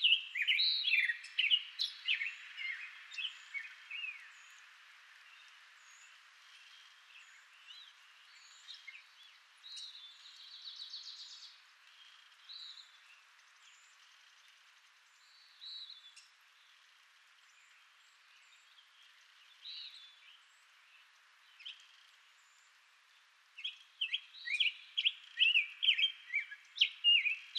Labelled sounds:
Black-headed Grosbeak (Pheucticus melanocephalus)
- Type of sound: song